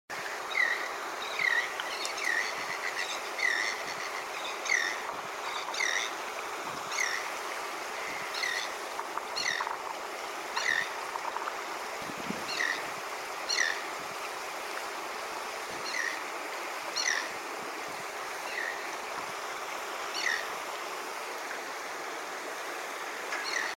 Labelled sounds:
Chinese Crested Tern (Thalasseus bernsteini)
- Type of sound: call, flight call
- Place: Qing Dao Shi, Shan Dong Sheng, China
- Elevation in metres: 20
- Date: 2023-09-30 11:00
- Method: in the hand